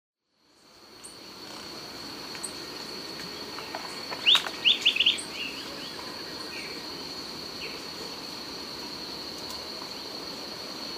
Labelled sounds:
Sooty-headed Tyrannulet (Phyllomyias griseiceps)
- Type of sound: song
- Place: Ibagué, Tolima, Colombia
- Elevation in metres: 1200
- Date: 2016-09-16 09:00